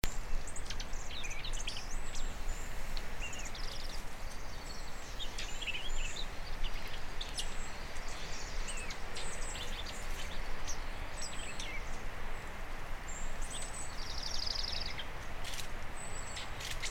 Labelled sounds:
Purple Finch (Haemorhous purpureus)
- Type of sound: call, song
- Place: Swan Lake, Victoria, Vancouver Island, BC, Canada
- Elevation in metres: 30
- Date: 2013-02-26 10:53
- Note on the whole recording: female-type bird. Quiet jumbled subsong given sporadically, often overshadowed by other foreground species. Recorded on a Marantz PMD661 recorder using a Sennheiser ME66 microphone